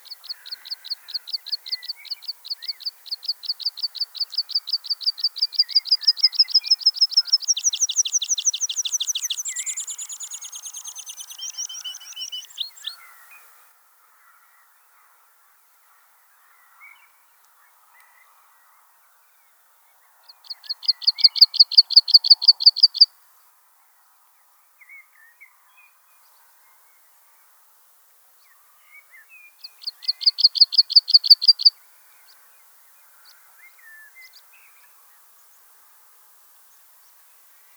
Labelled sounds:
Meadow Pipit (Anthus pratensis)
- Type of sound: song, flight song, "Wartengesang"
- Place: Raistinger Wiesen, Weilheim-Schongau, Upper Bavaria, Bavaria, Germany
- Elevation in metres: 550
- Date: 2023-04-10 06:42